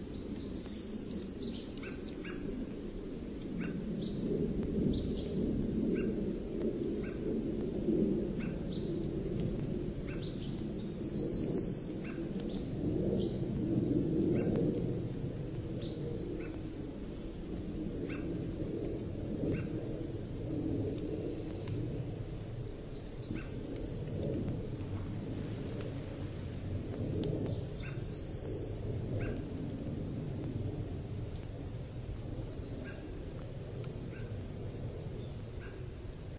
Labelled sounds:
Hammond's Flycatcher (Empidonax hammondii)
- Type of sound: call